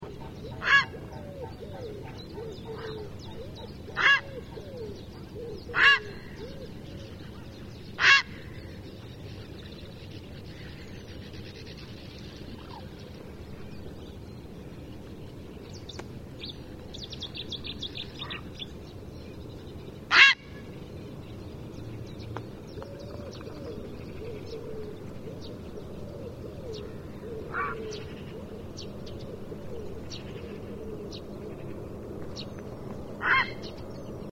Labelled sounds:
Grey Heron (Ardea cinerea)
- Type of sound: flight call
- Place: Embassament d'Utxesa-Secà, Segrià, Catalunya, Spain
- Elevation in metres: 150
- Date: 2016-03-25 09:47